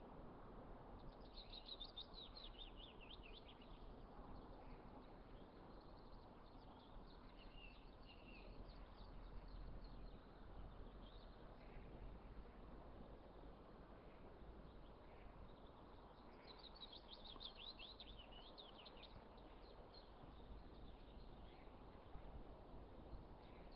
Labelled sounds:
Willow Warbler (Phylloscopus trochilus)
- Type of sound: song
- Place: East Cambridgeshire District (near Wicken), Cambridgeshire, England, United Kingdom
- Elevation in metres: 0
- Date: 2022-04-27 10:30
- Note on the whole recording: Recorded using Tascam DR-05